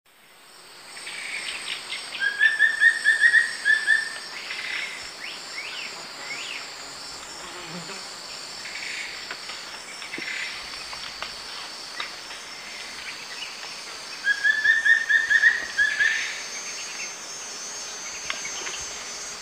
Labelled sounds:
Wing-barred Piprites (Piprites chloris)
- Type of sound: song
- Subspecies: tschudii
- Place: Sucumbíos: 'La Selva Jungle Lodge', n bank Río Napo, Ecuador
- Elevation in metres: 220